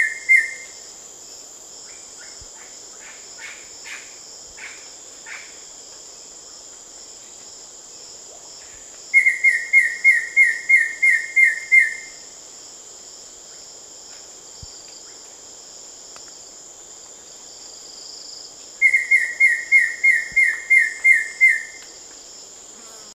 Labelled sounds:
Goeldi's Antbird (Percnostola goeldii)
- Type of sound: song